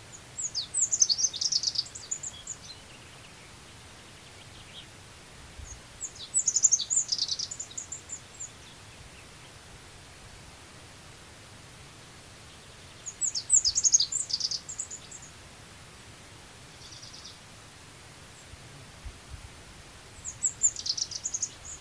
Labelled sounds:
Rock Bunting (Emberiza cia)
- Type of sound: song